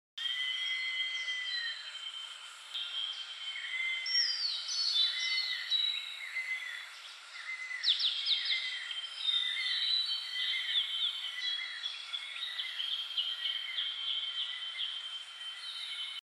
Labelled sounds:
Banded Kingfisher (Lacedo pulchella)
- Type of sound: song
- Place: Sungai Tahan near Bumbun Cegar Anjing, Taman Negara, Jerantut, Pahang, Malaysia
- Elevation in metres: 90
- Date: 2005-02-28 18:22
- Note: evening song at the riverside, muffled by the songs of unknown little birds and cicadas